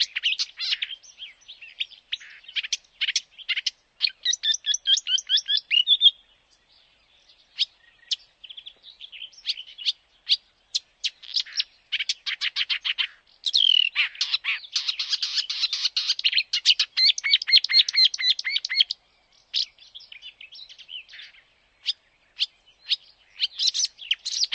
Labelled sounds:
Marsh Warbler (Acrocephalus palustris)